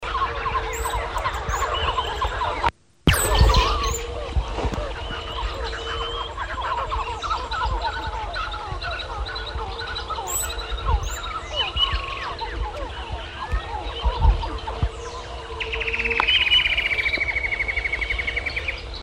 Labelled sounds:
Lafresnaye's Piculet (Picumnus lafresnayi)
- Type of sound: song
- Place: Quebrada Upaquihua (Tarapoto) San Martin, Peru
- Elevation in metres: 310
- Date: 2007-10-09 08:30